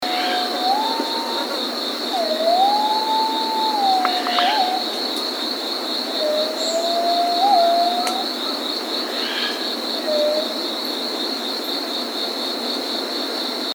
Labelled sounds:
Taiwan Green Pigeon (Treron formosae)
- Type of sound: song
- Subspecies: permagnus
- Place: Yuwandake area, Amami Island, Japan
- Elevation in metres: 550
- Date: 2013-06-16 09:54
- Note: Singing from mid-canopy in deciduous forest. This taxon often split as Ryukyu Green Pigeon Treron riukiuensis